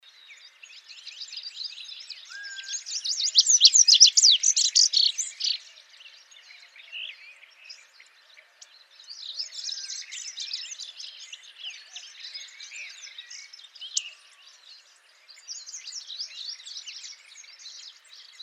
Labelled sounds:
Lazuli Bunting (Passerina amoena)
- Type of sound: call, song
- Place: Portal, Arizona, United States
- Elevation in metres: 1400
- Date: 2015-05-06 05:41